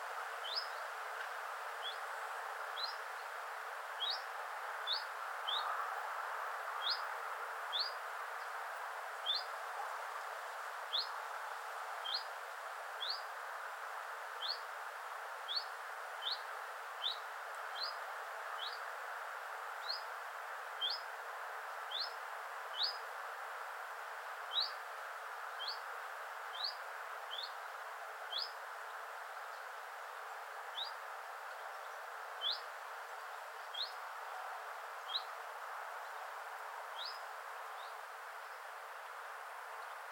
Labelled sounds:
Common Chiffchaff (Phylloscopus collybita)
- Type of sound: call